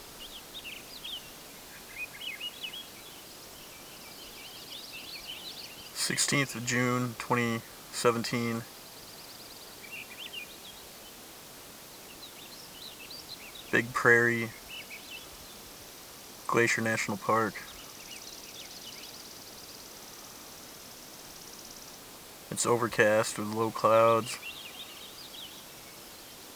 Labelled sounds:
Olive-sided Flycatcher (Contopus cooperi)
- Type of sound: song
- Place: Big Prairie, GNP, Flathead County, Montana, United States
- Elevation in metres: 1100
- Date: 2017-06-16 14:04